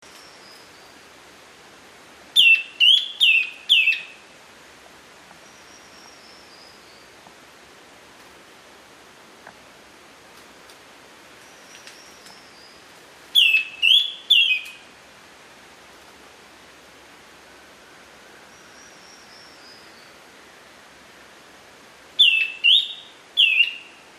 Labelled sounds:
Greenish Schiffornis (Schiffornis virescens)
- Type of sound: song
- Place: Terra de Areia, Rio Grande do Sul, Brazil
- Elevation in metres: 20
- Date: 2011-08-06 10:00